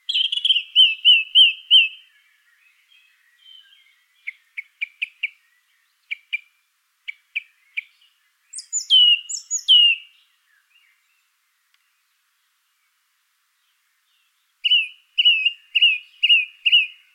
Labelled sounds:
Song Thrush (Turdus philomelos)
- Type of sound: song